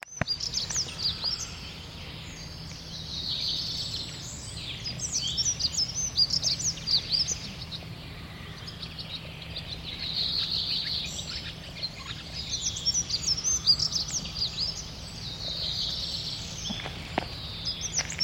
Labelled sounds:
Dunnock (Prunella modularis)
- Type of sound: song
- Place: Berlin, Berlin, Germany
- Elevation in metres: 70
- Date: 2009-03-14 00:00